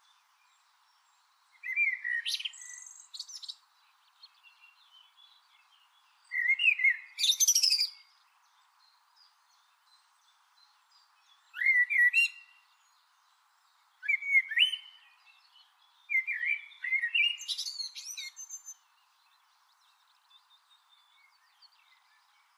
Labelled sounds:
Common Blackbird (Turdus merula)